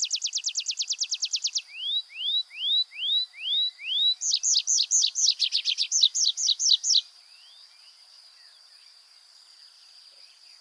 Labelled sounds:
Tree Pipit (Anthus trivialis)